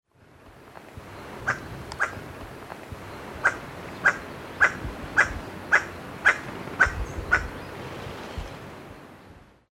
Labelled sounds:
Black-throated Toucanet (Aulacorhynchus atrogularis)
- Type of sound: song
- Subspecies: cyanolaemus
- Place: Loja: Cajanuma, Ecuador
- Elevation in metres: 2580
- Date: 2002-12-30 11:30